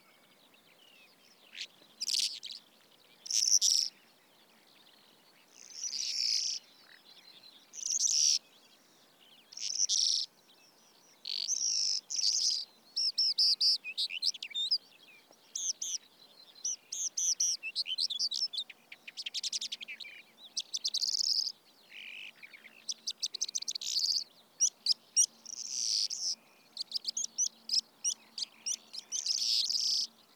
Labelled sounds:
Calandra Lark (Melanocorypha calandra)
- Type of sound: call, song
- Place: Bessaparski Hills, Pazardzhik, Bulgaria
- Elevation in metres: 310
- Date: 2022-05-06 08:05
- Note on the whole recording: Calling, landing, singing from the ground. Recognized imitations: European Goldfinch, Black-headed Bunting, Corn Bunting